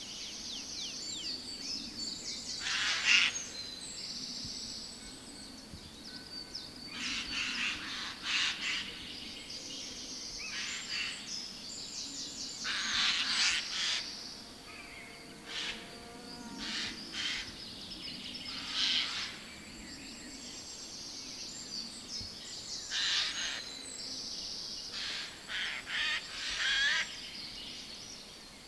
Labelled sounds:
Eurasian Jay (Garrulus glandarius)
- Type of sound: call